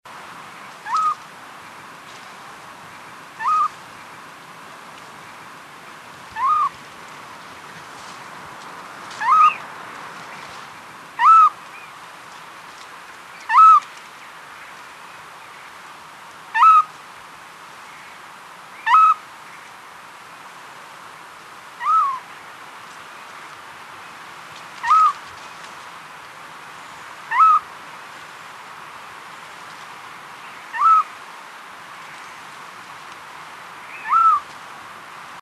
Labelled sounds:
Chucao Tapaculo (Scelorchilus rubecula)
- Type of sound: call
- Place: Río Lenca, Parque Nacional Alerce Andino, Llanquihue, Los Lagos, Chile
- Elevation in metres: 150
- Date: 2020-02-27 19:30
- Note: DCB 802-4